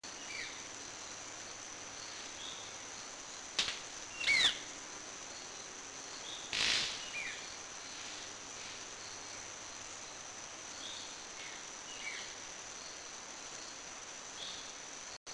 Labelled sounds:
Golden-collared Manakin (Manacus vitellinus)
- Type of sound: call
- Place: Achiote Road, Colon Province, Panama
- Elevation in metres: 100
- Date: 2012-05-11
- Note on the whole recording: several males calling and wing snapping at lek